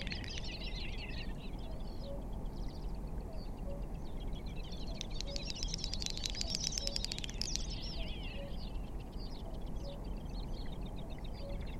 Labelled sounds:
Great Snipe (Gallinago media)